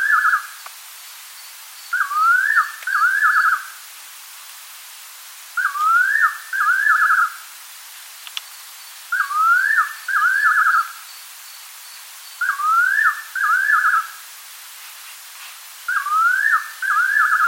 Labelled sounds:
Fiery-necked Nightjar (Caprimulgus pectoralis)
- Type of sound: call